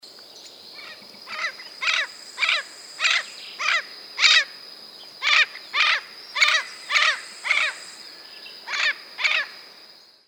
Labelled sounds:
Vinaceous-breasted Amazon (Amazona vinacea)
- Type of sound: call
- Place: Santa Catarina; near Urubici, Brazil
- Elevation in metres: 915
- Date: 2002-11-28 07:16
- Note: Beside SC-430 main road. Humid submontane forest with much bamboo. Two birds